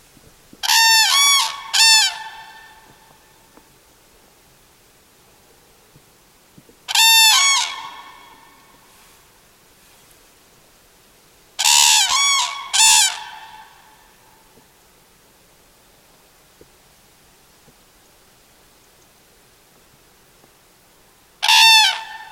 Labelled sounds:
Common Crane (Grus grus)
- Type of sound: call
- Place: Ava, Timrå Municipality, Västernorrlands län, Sweden
- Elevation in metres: 20
- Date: 2018-07-21 06:30
- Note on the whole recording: Early morning and I'm driving around looking for the cranes. I have got a few tip but nothing paid off. But suddenly they were in front of me on the road. No good pictures through the car window, but I was lucky and they flew off the the pasture next to the road so I could get a picture